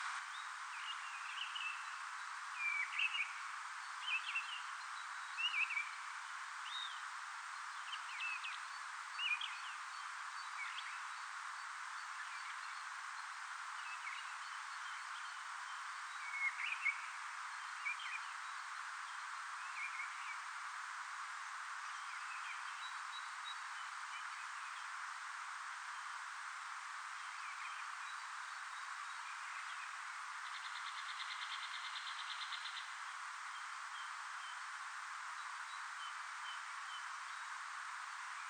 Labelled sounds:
Mistle Thrush (Turdus viscivorus)
- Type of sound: song
- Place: Siebentischwald, Augsburg, Bavarian Swabia, Bavaria(katta 1), Germany
- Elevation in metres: 500
- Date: 2016-02-14 10:30
- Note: in mixed forest -- sound was trapped -- Dendro. major: 'antagonistic call'